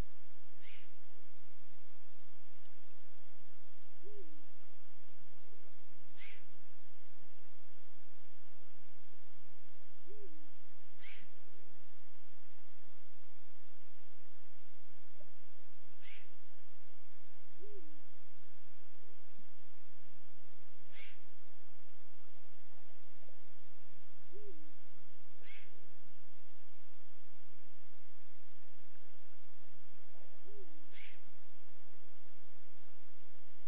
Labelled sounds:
Eurasian Eagle-Owl (Bubo bubo)